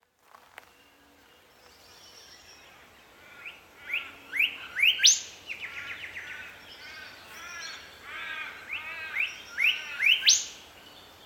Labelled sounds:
Western Whistler (Pachycephala fuliginosa)
- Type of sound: song
- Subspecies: occidentalis
- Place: Woorabinda Bushland Reserve (near Stirling), Adelaide Hills Council, South Australia, Australia
- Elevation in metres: 460
- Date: 2021-10-30 06:00